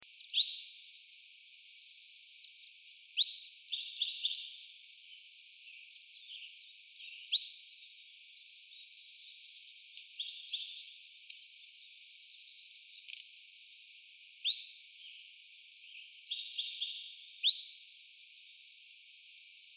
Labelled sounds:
Cordilleran Flycatcher (Empidonax occidentalis)
- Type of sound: position note
- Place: Gregory Canyon, Boulder Co., Colorado, United States
- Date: 2007-07-20 09:20